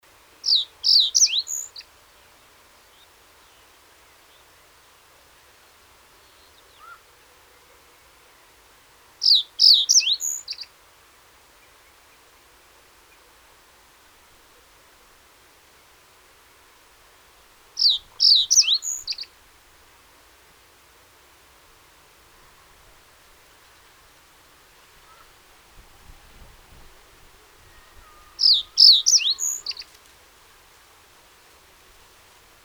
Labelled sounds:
Common Reed Bunting (Emberiza schoeniclus)
- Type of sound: song
- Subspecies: schoeniclus
- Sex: male
- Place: Wieliszew (near Krubin), Legionowo County, Masovian Voivodeship, Poland
- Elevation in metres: 70
- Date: 2013-04-18 18:40